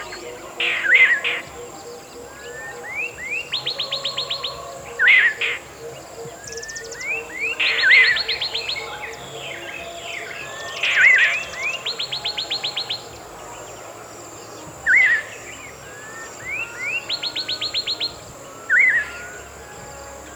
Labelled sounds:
Black-headed Gonolek (Laniarius erythrogaster)
- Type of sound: call, song
- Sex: male
- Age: adult
- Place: Gem West (near Imbo), Rangwe, Homa Bay County, Kenya
- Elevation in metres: 1300
- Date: 2023-05-31 07:30